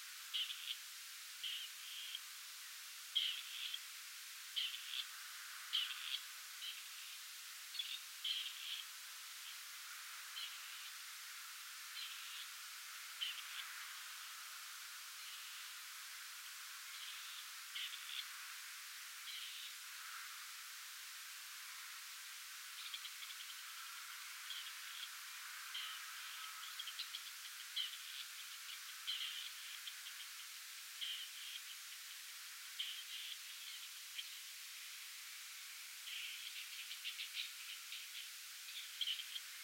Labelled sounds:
Grey Partridge (Perdix perdix)